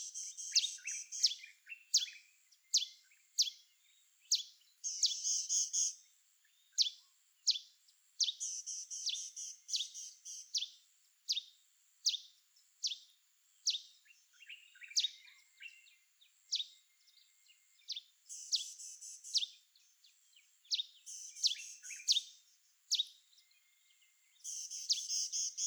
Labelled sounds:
Rufescent Prinia (Prinia rufescens)